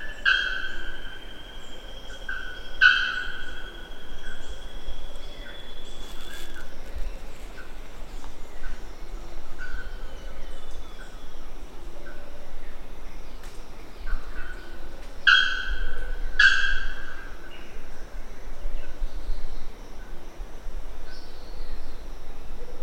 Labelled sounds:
Bare-throated Bellbird (Procnias nudicollis)
- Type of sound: song